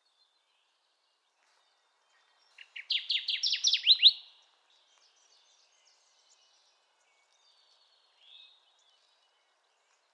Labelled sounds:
Kirtland's Warbler (Setophaga kirtlandii)
- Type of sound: song